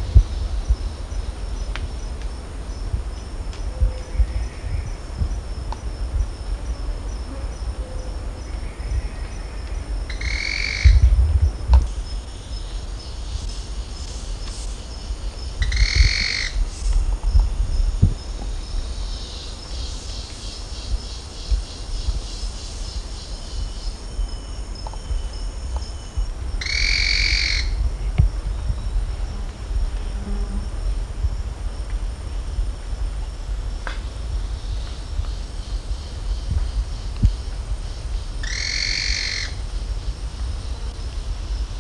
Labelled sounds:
Helmeted Pygmy Tyrant (Lophotriccus galeatus)